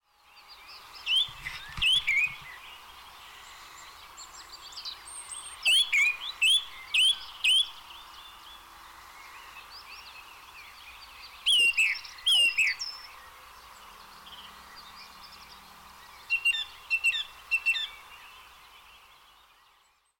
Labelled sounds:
Song Thrush (Turdus philomelos)
- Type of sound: song
- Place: Lipník nad Bečvou, Přerov, Olomoucký kraj, Czech Republic
- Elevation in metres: 340
- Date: 2019-03-30 07:30